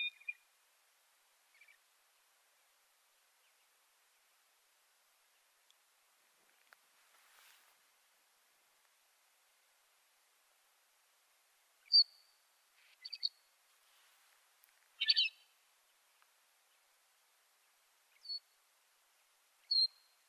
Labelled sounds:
Loggerhead Shrike (Lanius ludovicianus)
- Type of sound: song